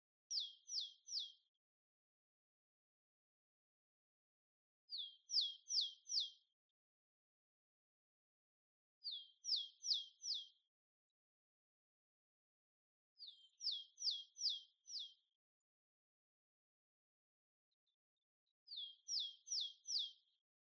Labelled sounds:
Willow Tit (Poecile montanus)
- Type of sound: song
- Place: Furuberg, Hudiksvall County, Gävleborgs län, Sweden
- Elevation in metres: 280
- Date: 2022-05-05 15:30